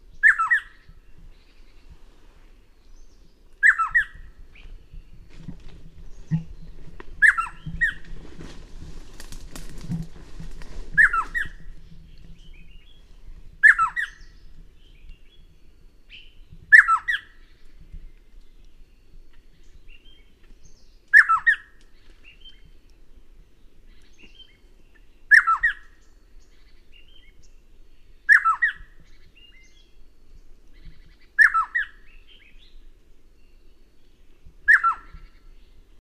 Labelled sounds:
Spot-breasted Scimitar Babbler (Erythrogenys mcclellandi)
- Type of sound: song